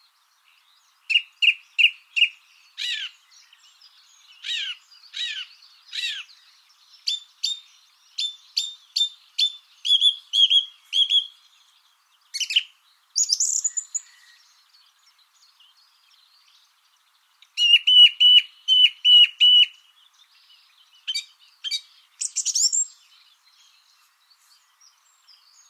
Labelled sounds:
Song Thrush (Turdus philomelos)
- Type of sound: song